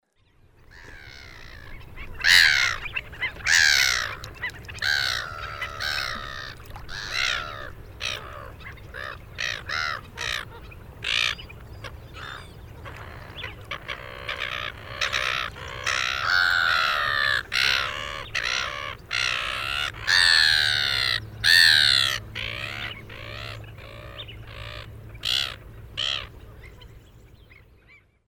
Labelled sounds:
Grey-headed Gull (Chroicocephalus cirrocephalus)
- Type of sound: call
- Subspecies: cirrocephalus
- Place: Guayas: Pacoa Beach, Ecuador
- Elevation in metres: 5
- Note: Moore et al. 2013: Bird Sounds of Ecuador DVD During courtship